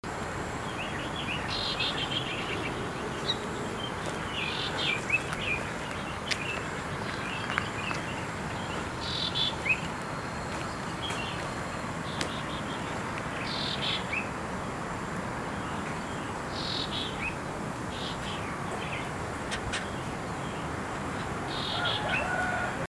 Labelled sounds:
Common Iora (Aegithina tiphia)
- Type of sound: song
- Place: Kaligua, Kabupaten Brebes, Jawa Tengah, Indonesia
- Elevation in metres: 1500
- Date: 2016-10-24 08:00